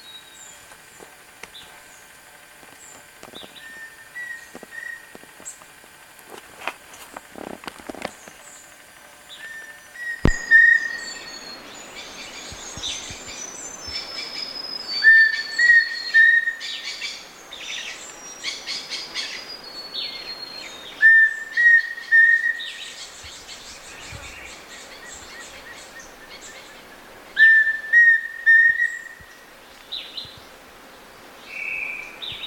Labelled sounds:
Pheasant Cuckoo (Dromococcyx phasianellus)
- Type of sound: song